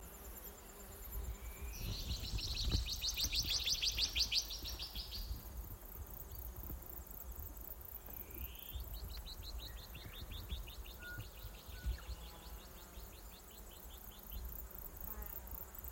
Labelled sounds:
Pacific Long-tailed Cuckoo (Urodynamis taitensis)
- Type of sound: call
- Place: Mangakino, Otorohanga District, Waikato, New Zealand
- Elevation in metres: 550
- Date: 2020-01-20 18:00